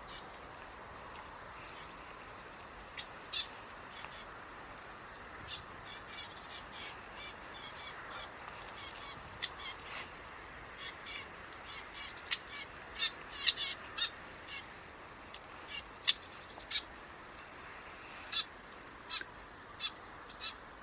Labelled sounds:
Eurasian Reed Warbler (Acrocephalus scirpaceus)
- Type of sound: begging call